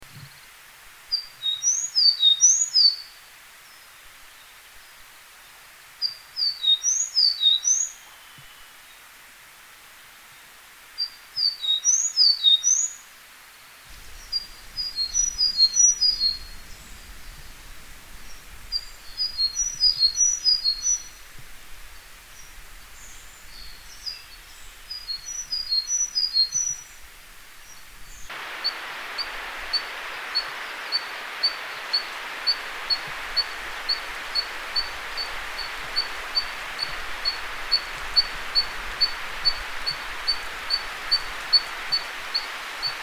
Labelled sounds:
Sakhalin Leaf Warbler (Phylloscopus borealoides)
- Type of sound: alarm call, song
- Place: Yuzhno-Sakhalinsk, gorod Yuzhno-Sakhalinsk, Sakhalinskaya oblast', Russian Federation
- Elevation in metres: 220
- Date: 2017-06-04 08:00